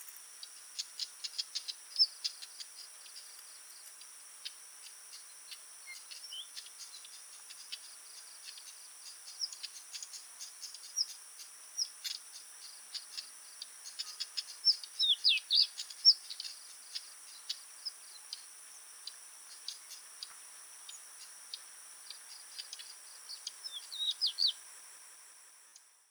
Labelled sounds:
Stejneger's Stonechat (Saxicola stejnegeri)
- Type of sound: call, song
- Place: That Luang lake & fields, Vientiane Prefecture, Laos
- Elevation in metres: 170
- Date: 2022-10-25 06:30